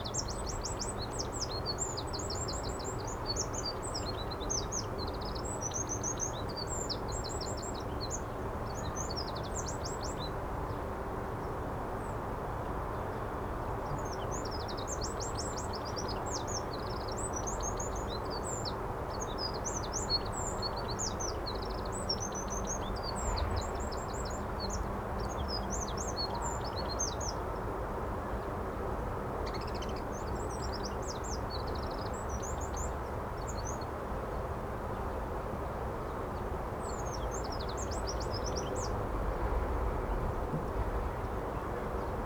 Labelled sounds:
Eurasian Wren (Troglodytes troglodytes)
- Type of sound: song